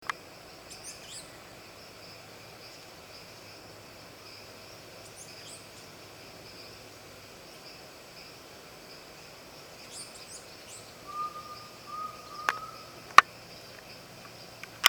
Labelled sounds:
Silver-beaked Tanager (Ramphocelus carbo)
- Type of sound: song
- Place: Rio Branco, Rio Branco, Acre, Brazil
- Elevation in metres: 160
- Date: 2014-11-03 16:34